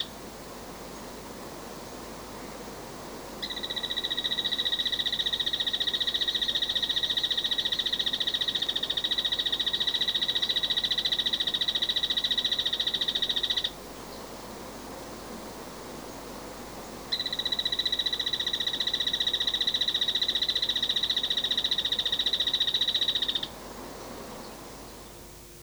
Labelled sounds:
Trilling Tapaculo (Scytalopus parvirostris)
- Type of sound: song